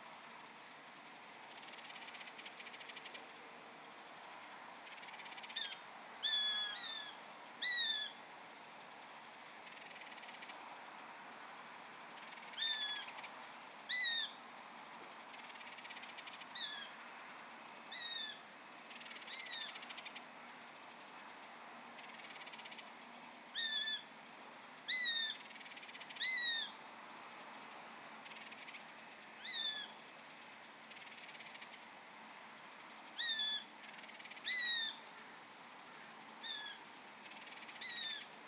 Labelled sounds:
Eurasian Sparrowhawk (Accipiter nisus)
- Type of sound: begging call